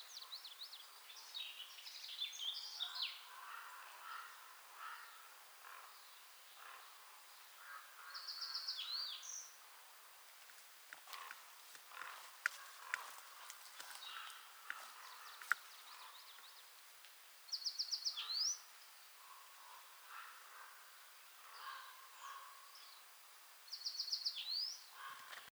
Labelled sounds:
Yellow-eyed Junco (Junco phaeonotus)
- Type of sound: song